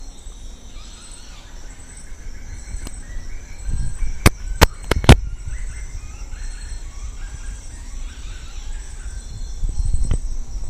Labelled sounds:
Brown-banded Puffbird (Notharchus ordii)
- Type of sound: song
- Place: Allpahuayo-Mishana Reserve, Loreto, Peru
- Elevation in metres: 100
- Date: 2006-10-07 10:00
- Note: Bird not seen. At quite a distance, so pretty lousy quality!